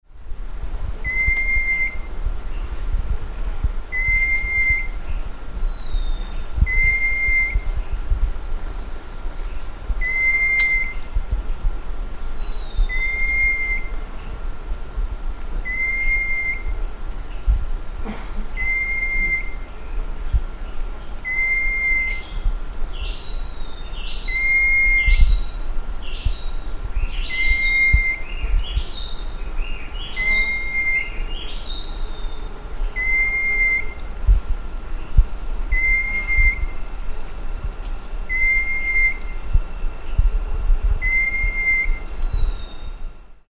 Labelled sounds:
Bicolored Antpitta (Grallaria rufocinerea)
- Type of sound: Song
- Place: R. N. Rio Blanco, Caldas, Colombia
- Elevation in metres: 2600
- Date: 2010-01-31 8:55